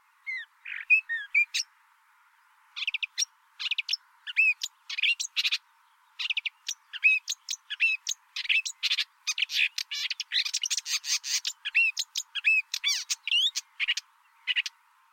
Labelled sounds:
Marsh Warbler (Acrocephalus palustris)
- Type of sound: song